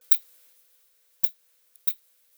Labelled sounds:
Long-tailed Speckled Bush-cricket (Leptophyes laticauda)
- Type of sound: calling song
- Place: Calabria, above Trecchina, 17VI2010, loc2, Italy
- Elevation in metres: 425
- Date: 2010-07-04 23:31